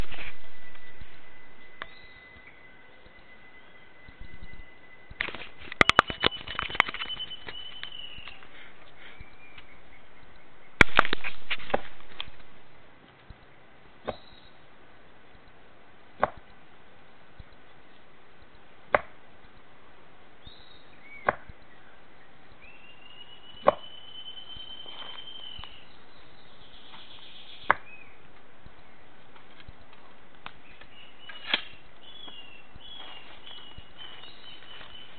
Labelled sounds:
Rufous-tailed Jacamar (Galbula ruficauda)
- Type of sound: song
- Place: Betulia, Santander, Colombia
- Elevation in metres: 160
- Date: 2016-02-25 05:30
- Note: One individual was heard on a cocoa plantation near forest edge. Recording distance was at least 9 meters